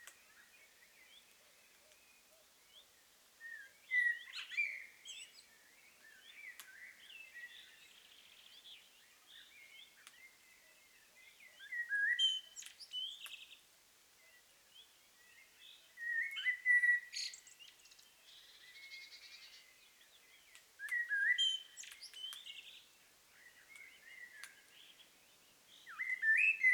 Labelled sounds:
Common Blackbird (Turdus merula)
- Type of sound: song